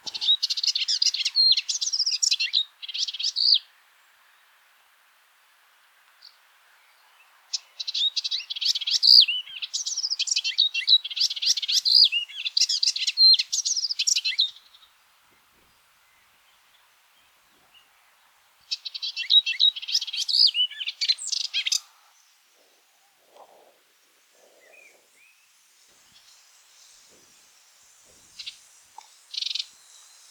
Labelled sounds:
Melodious Warbler (Hippolais polyglotta)
- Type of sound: call, song
- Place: Herford (near Löhne), Detmold, Nordrhein-Westfalen, Germany
- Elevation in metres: 50
- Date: 2019-06-01 10:10